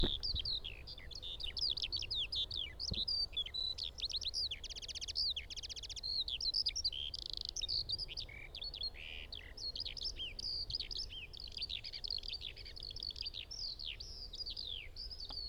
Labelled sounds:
Eurasian Skylark (Alauda arvensis)
- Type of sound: song
- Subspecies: arvensis
- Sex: male
- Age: adult
- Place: Ryedale District, (near Helperthorpe), North Yorkshire, England, United Kingdom
- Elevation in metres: 90
- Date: 2021-05-28 07:29